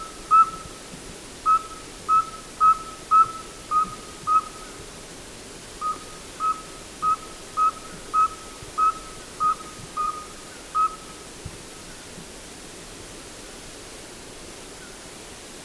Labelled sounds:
Northern Saw-whet Owl (Aegolius acadicus)
- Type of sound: song